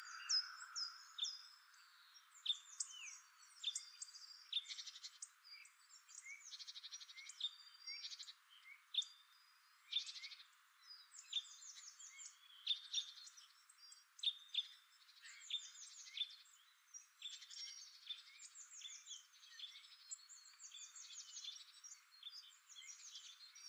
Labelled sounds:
Red Crossbill (Loxia curvirostra)
- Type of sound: call
- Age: adult
- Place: Oder-Spree (near Storkow (Mark)), Brandenburg, Germany
- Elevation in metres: 40
- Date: 2024-02-27 11:31